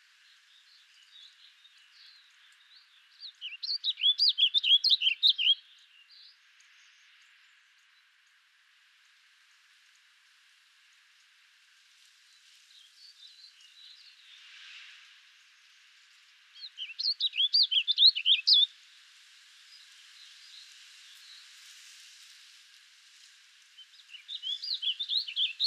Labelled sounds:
Warbling Vireo (Vireo gilvus)
- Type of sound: song